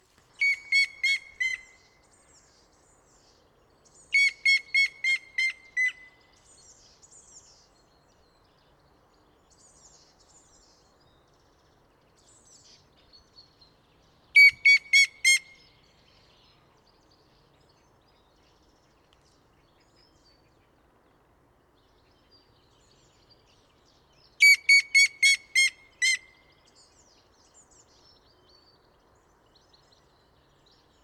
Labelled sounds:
Grey-headed Woodpecker (Picus canus)
- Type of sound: song
- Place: Bodenseekreis (near Eriskirch), Tübingen, Baden-Württemberg, Germany
- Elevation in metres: 420
- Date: 2015-03-08 10:54